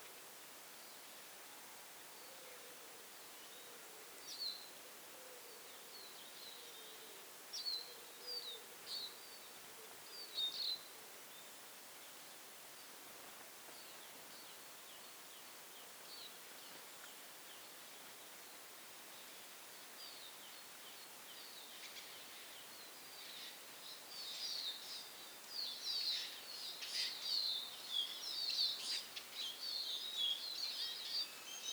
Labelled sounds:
Eurasian Siskin (Spinus spinus)